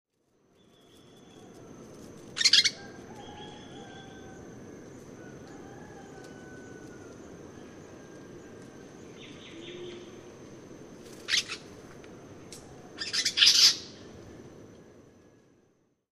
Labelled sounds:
Rarotonga Monarch (Pomarea dimidiata)
- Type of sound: call
- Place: Tengatangi, Atiu, Cook Islands, New Zealand
- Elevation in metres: 20
- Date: 2012-08-01 09:09